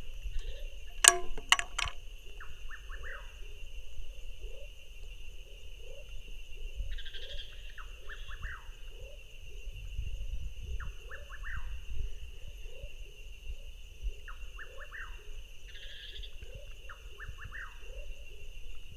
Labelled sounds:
Rufous Nightjar (Antrostomus rufus)
- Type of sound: song